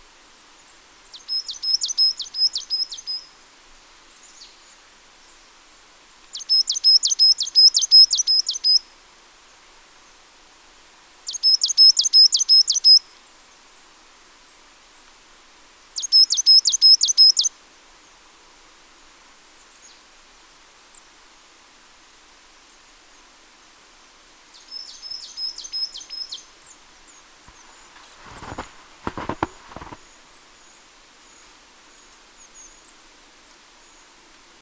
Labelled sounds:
Marsh Tit (Poecile palustris)
- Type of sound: song